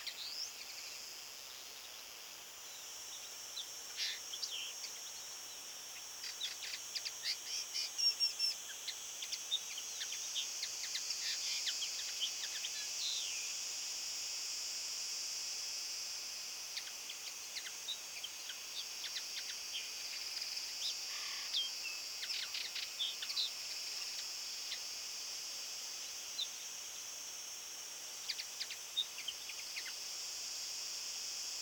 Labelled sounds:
Common Linnet (Linaria cannabina)
- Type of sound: song